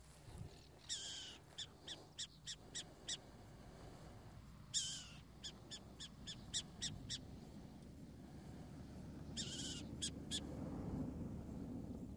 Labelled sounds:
Burrowing Owl (Athene cunicularia)
- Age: adult
- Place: Montevideo, G, Departamento de Montevideo, Uruguay
- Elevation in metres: 0
- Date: 2021-02-25 17:00